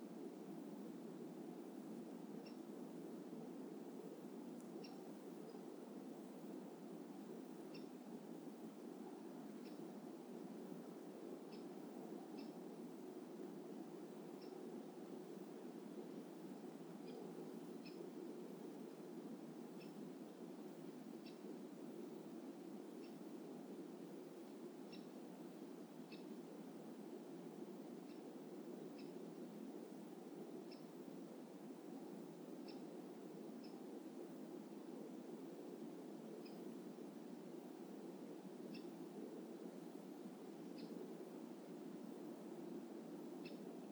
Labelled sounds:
Great Spotted Woodpecker (Dendrocopos major)
- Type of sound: alarm call